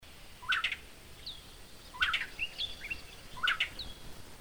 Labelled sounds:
Yellow-crowned Gonolek (Laniarius barbarus)
- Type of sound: call
- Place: Pics de Sindou, Burkina Faso
- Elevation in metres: 360
- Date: 2010-02-16